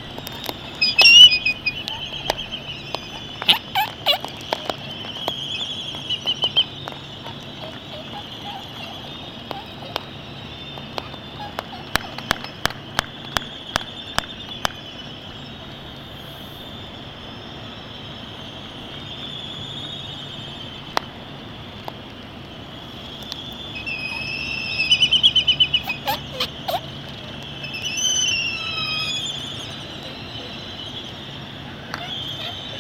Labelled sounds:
Laysan Albatross (Phoebastria immutabilis)